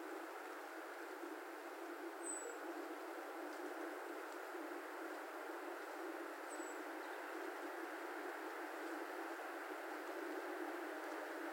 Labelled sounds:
Common Blackbird (Turdus merula)
- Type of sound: call